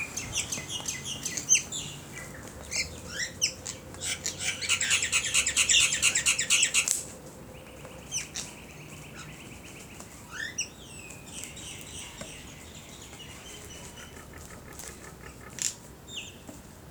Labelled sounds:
Common Myna (Acridotheres tristis)
- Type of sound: song